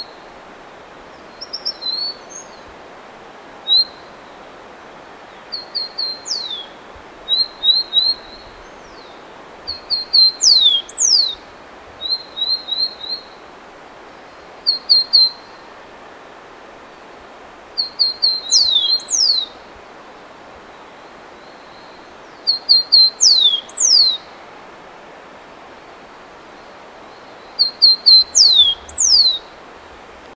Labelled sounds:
Rufous-collared Sparrow (Zonotrichia capensis)